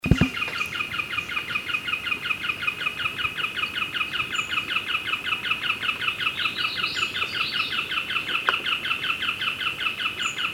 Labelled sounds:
El Oro Tapaculo (Scytalopus robbinsi)
- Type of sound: song
- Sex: male
- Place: El Oro: Reserva Buenaventura 9 km WNW Piñas, Ecuador
- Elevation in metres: 900
- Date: 1990-09-25
- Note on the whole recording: Collected (ZMUC 80100). Original tape VIIA 417-431